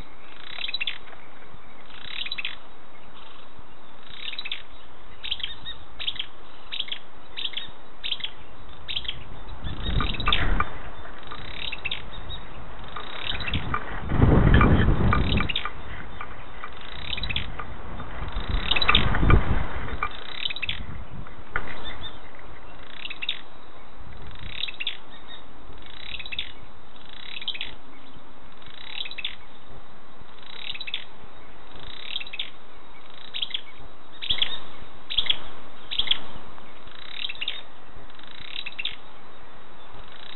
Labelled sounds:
Tawny-crowned Pygmy Tyrant (Euscarthmus meloryphus)